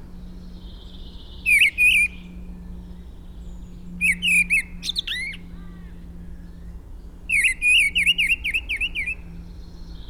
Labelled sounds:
Mistle Thrush (Turdus viscivorus)
- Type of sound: song